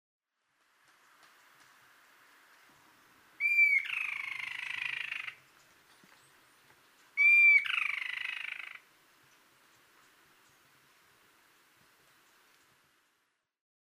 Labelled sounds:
Yellow-billed Cacique (Amblycercus holosericeus)
- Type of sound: song
- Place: Chamicero del Perijá Proaves Reserve, Cesar, Colombia
- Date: 2021-11-12 07:30